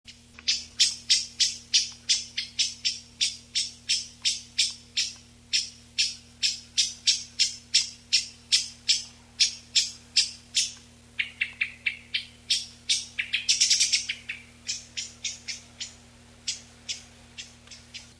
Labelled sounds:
Eyebrowed Thrush (Turdus obscurus)
- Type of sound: alarm call
- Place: Irkutsky District, Irkutskaya oblast', Russian Federation
- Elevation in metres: 600
- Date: 1991-06-19 19:30